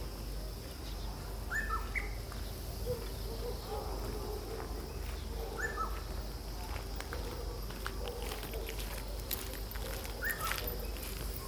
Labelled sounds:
Rusty-cheeked Scimitar Babbler (Erythrogenys erythrogenys)
- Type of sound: song
- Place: Bhimtal, Nainital, Uttarakhand, India
- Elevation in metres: 1300
- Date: 2018-10-16 07:30